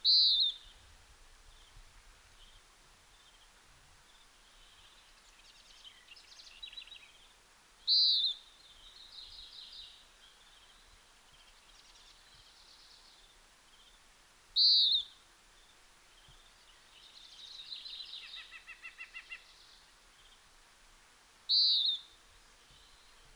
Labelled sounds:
Western Wood Pewee (Contopus sordidulus)
- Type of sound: song